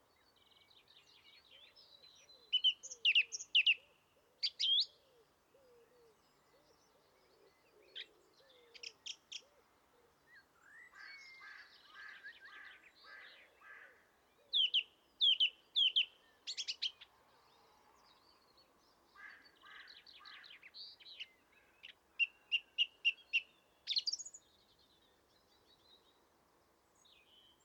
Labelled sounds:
Song Thrush (Turdus philomelos)
- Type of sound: song